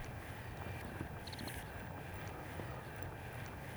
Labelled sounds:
Lapland Longspur (Calcarius lapponicus)
- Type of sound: flight call
- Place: Griffith Park (near Los Angeles), Los Angeles County, California, United States
- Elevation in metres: 300
- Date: 2022-11-13 08:00